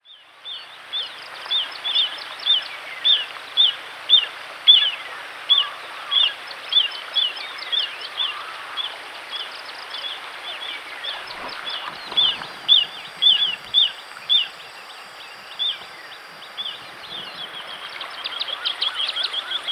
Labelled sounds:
Little Ringed Plover (Charadrius dubius)
- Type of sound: alarm call, flight call
- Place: Lai Ngao (near Muang Yai), Wiang Kaen District, Chiang Rai, Thailand
- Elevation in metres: 340
- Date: 2023-05-18 18:32
- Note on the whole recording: Two individuals flying in circles overhead as I stepped onto a shingle/mud flat near the Lai Ngao stream